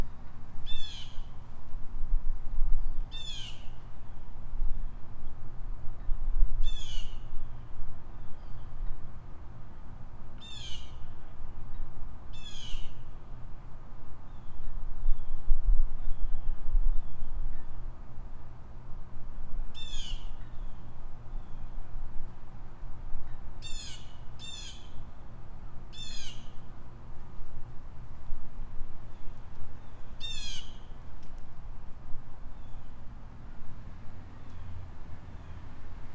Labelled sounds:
Blue Jay (Cyanocitta cristata)
- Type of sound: song
- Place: Markham, Ontario, Canada
- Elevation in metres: 200
- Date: 2018-09-16 10:14
- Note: In a park